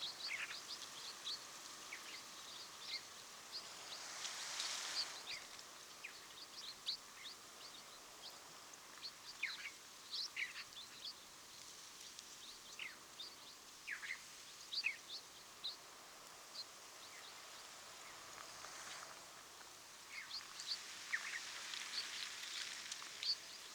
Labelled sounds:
Pallas's Reed Bunting (Emberiza pallasi)
- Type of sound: call